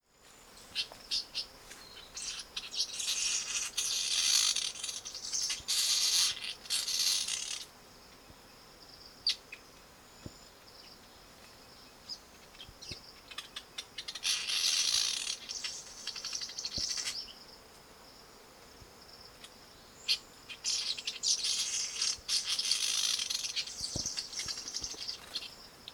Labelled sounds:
Southern Masked Weaver (Ploceus velatus)
- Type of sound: call
- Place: M. Vilela, Lembá, São Tomé, Sao Tome
- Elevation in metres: 1300
- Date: 2022-06-07 11:00